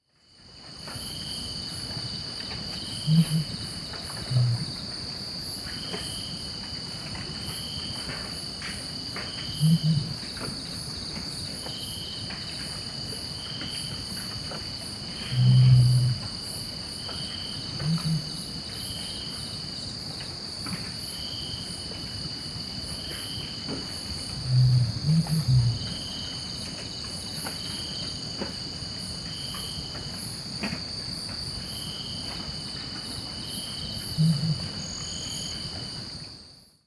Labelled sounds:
Brown Fish Owl (Ketupa zeylonensis)
- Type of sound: song
- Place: Thikhong Substation, Thung Yai Naresuan Wildlife Sanctuary, Thailand
- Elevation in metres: 800
- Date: 2017-12-08 23:00